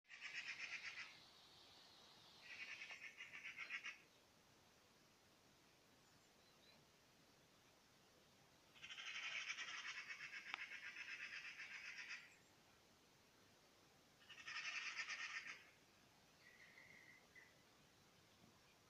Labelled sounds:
European Robin (Erithacus rubecula)
- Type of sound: song
- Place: Saint-Quay-Portrieux, Côtes-d'Armor, Bretagne, France
- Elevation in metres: 40
- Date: 2017-08-04 11:30
- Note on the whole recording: (Aussi) Pinson des arbres (Fringilla coelebs) · juvénile Rougegorge familier (Erithacus rubecula) · call